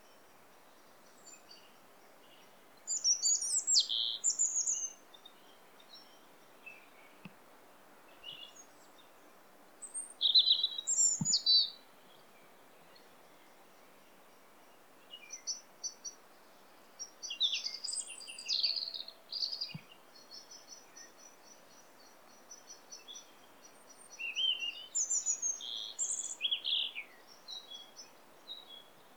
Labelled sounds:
European Robin (Erithacus rubecula)
- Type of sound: song